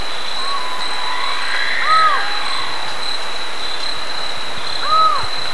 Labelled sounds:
Wattled Guan (Aburria aburri)
- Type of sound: song
- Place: Parque Regional Barbas-Bremen, Filandia, Quindio. Sector Bremen-La Popa, Colombia
- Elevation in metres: 1800
- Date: 2008-02-07 05:40
- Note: OHM023A 2510